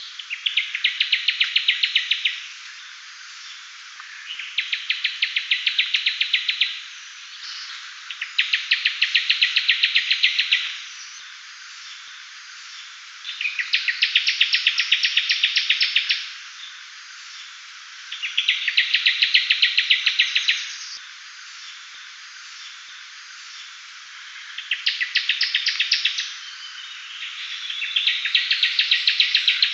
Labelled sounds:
Common Newtonia (Newtonia brunneicauda)
- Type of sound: call
- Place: Moramanga, Toamasina, Madagascar
- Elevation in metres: 1000
- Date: 2015-11-12 09:00